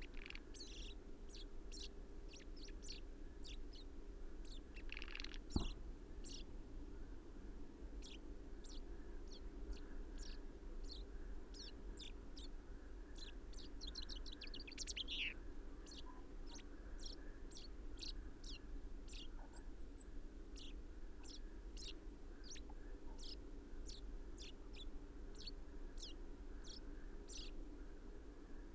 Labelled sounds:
Common Chaffinch (Fringilla coelebs)